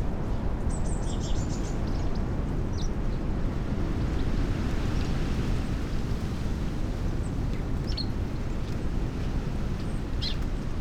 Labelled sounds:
Eurasian Tree Sparrow (Passer montanus)